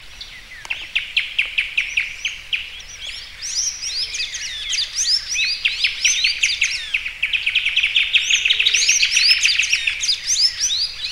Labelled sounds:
Band-tailed Hornero (Furnarius figulus)
- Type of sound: song
- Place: West of Jeremoabo, Bahia, Brazil
- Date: 2004-01-25 05:30
- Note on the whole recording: ID certainty 100%. (Archiv. tape 301 side A track 21 seq. B)